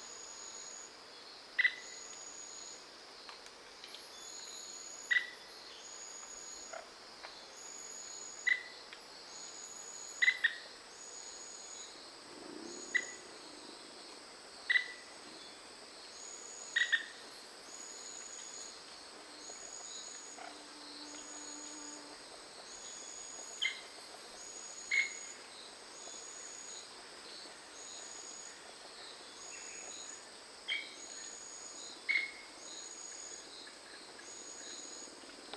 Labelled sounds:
Flammulated Bamboo Tyrant (Hemitriccus flammulatus)